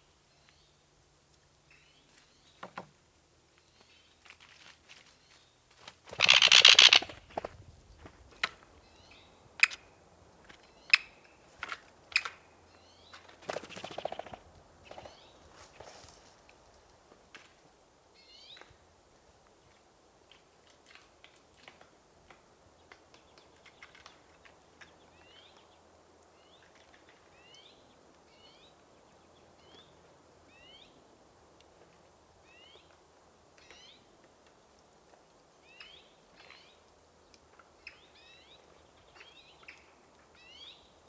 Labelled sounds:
Black-backed Woodpecker (Picoides arcticus)